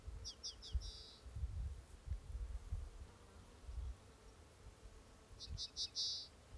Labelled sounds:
Cretzschmar's Bunting (Emberiza caesia)
- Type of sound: song
- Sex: male
- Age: adult
- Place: Pissouromoutti Trail (near Neo Chorio), Paphos, Cyprus
- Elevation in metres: 280
- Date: 2023-04-19 14:00
- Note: Two song phrases from bird in scrub on hillside